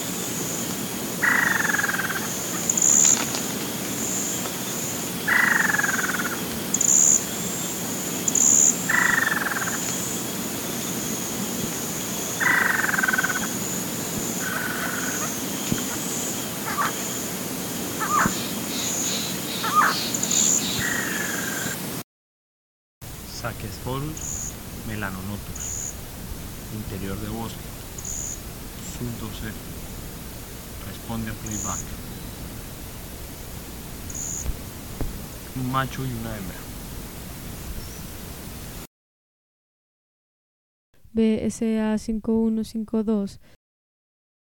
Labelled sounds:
Black-backed Antshrike (Thamnophilus melanonotus)